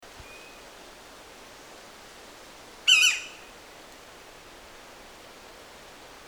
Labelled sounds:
Greater Yellownape (Chrysophlegma flavinucha)
- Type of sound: call
- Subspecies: pierrei
- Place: Andong Bor Community Forest, Oddar Meanchey Province, Cambodia
- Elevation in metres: 60
- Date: 2010-11-09 08:45